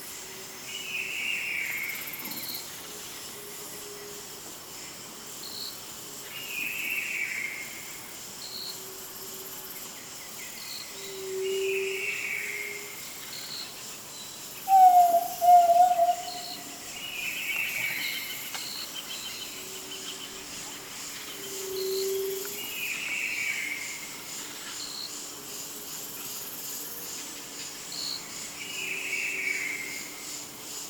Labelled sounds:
Yellow-legged Tinamou (Crypturellus noctivagus)
- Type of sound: song